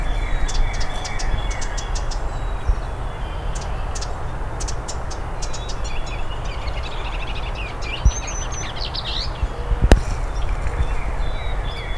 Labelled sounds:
Ruby-crowned Kinglet (Corthylio calendula)
- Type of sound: call, song
- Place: United States Michigan, Pontiac, United States
- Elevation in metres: 200
- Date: 2008-04-27